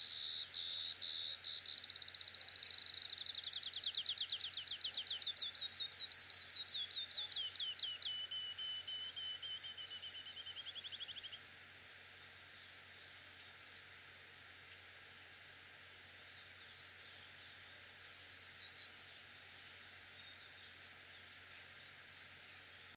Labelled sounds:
Grassland Yellow Finch (Sicalis luteola)
- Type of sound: song